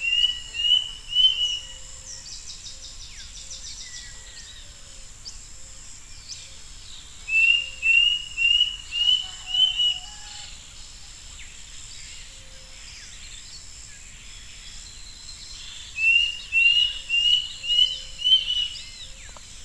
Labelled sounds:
Striped Cuckoo (Tapera naevia)
- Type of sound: song